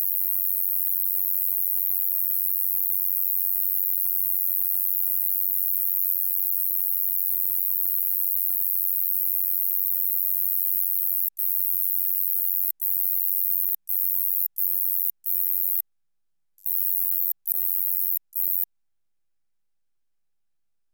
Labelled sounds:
Large Conehead (Ruspolia nitidula)
- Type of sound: calling song